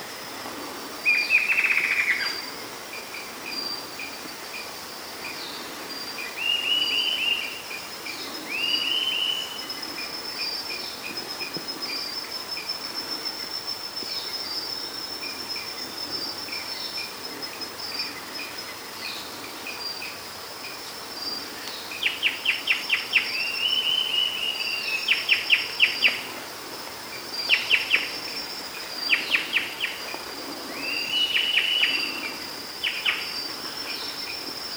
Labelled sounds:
Rufous-margined Antwren (Herpsilochmus rufimarginatus)